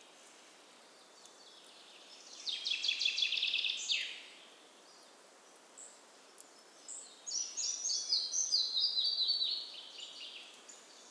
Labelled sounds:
Common Chaffinch (Fringilla coelebs)
- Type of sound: song